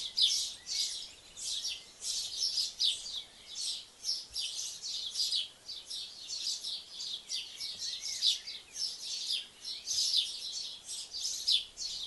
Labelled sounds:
House Sparrow (Passer domesticus)